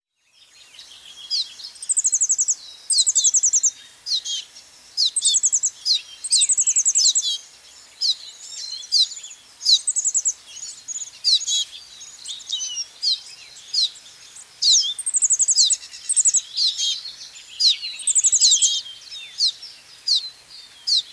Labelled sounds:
Lesser Goldfinch (Spinus psaltria)
- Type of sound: begging call, call
- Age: adult, juvenile
- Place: Proctor Valley Rd, San Diego County, California, United States
- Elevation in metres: 170
- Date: 2023-06-14 11:04
- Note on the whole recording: begging juvenile (persistent double & single-note calls) and adult twitters